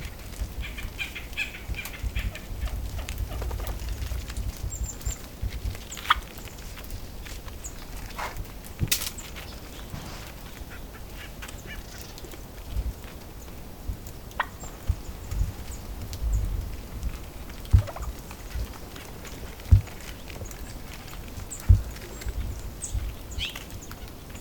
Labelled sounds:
Wild Turkey (Meleagris gallopavo)
- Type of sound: call